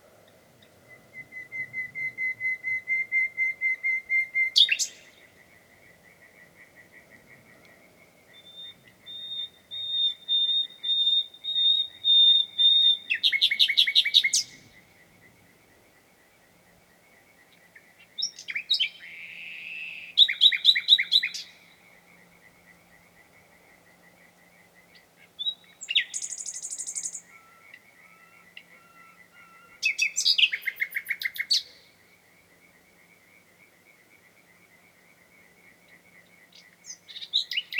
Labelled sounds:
Common Nightingale (Luscinia megarhynchos)
- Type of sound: song